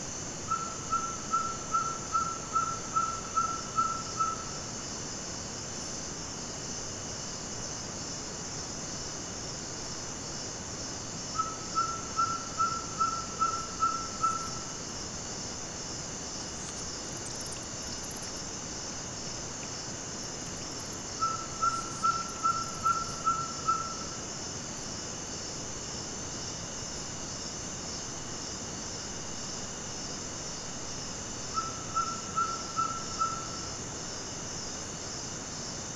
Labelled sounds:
Ferruginous Pygmy Owl (Glaucidium brasilianum)
- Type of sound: call, song
- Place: La Ensenada, Costa Rica
- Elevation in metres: 10
- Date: 2024-01-11 01:00
- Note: Amplified and Low By-pass used on Audacity. Bird seen the following day